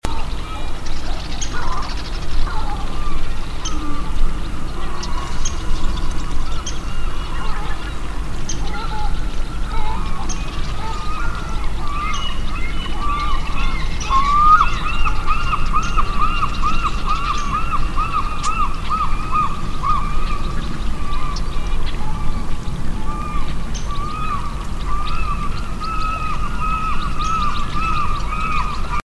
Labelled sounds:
Downy Woodpecker (Dryobates pubescens)
- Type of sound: call
- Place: Rocky Point Bird Observatory, Metchosin, Vancouver Island, BC, Canada
- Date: 2012-09-14 07:19